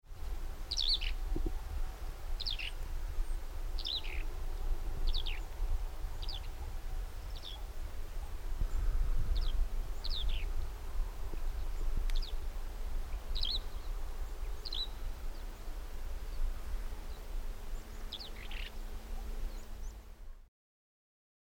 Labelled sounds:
Eurasian Skylark (Alauda arvensis)
- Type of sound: flight call
- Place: Gmina Dzierzgowo (near Brzozowo-Czary), mławski, mazowieckie, Poland
- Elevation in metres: 140
- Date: 2017-10-16 09:00